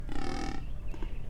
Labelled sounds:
Socotra Cormorant (Phalacrocorax nigrogularis)
- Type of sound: call
- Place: Kalba, Sharjah, United Arab Emirates
- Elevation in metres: 0
- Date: 2022-10-08 15:30
- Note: A group of rescued birds mostly adults but some juveniles therefore hard to know when birds were calling